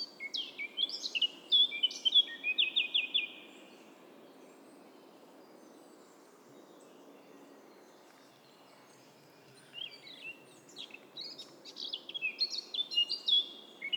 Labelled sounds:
Eurasian Blackcap (Sylvia atricapilla)